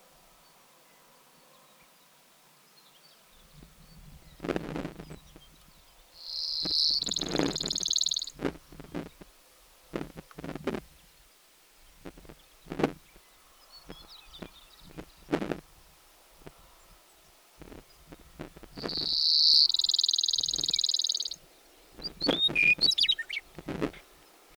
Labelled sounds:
Brewer's Sparrow (Spizella breweri)
- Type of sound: song